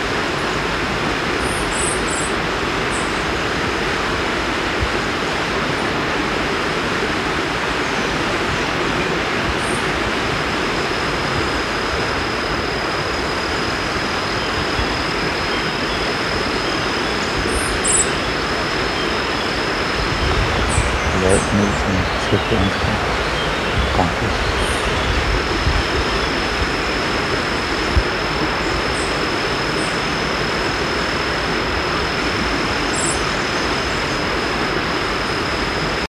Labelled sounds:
Yellow-whiskered Bush Tanager (Chlorospingus parvirostris)
- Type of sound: call